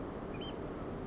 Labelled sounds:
Eurasian Oystercatcher (Haematopus ostralegus)
- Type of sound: flight call
- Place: Armorique Natural Regional Park (near Ouessant), Finistère, Bretagne, France
- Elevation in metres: 20
- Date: 2018-10-07 01:00